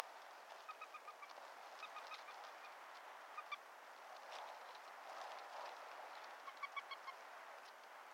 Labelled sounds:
Common Moorhen (Gallinula chloropus)
- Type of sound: nocturnal flight call
- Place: Albussac, Corrèze, Nouvelle-Aquitaine, France
- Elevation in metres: 500
- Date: 2021-02-27 03:04